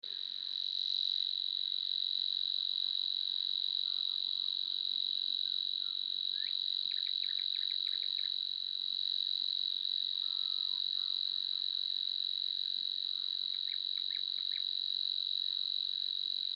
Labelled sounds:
Savi's Warbler (Locustella luscinioides)
- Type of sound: song
- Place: Hjälstaviken, Enköping, Sweden
- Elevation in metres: 0
- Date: 2023-06-16 01:00